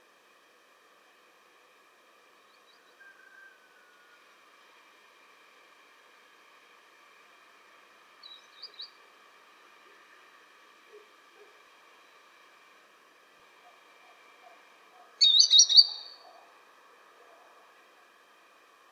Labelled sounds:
Green Sandpiper (Tringa ochropus)
- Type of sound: nocturnal flight call
- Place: Plaça Vila VNG - Catalunya, Spain
- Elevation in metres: 20
- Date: 2021-03-18 03:45